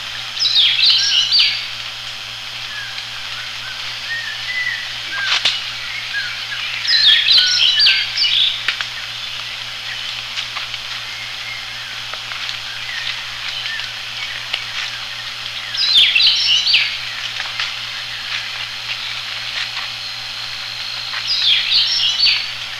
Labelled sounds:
Black-headed Nightingale-Thrush (Catharus mexicanus)
- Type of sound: song
- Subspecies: mexicanus
- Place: Tamaulipas, Rancho del Cielo, Mexico
- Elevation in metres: 1280
- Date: 1983-06-07